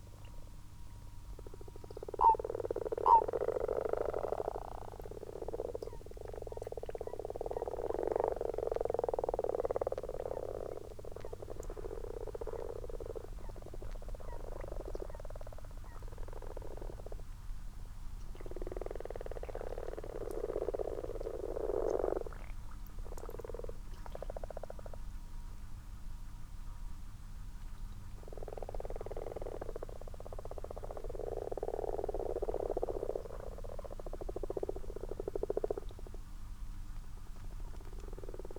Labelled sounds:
Common Frog (Rana temporaria)
- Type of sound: advertisement call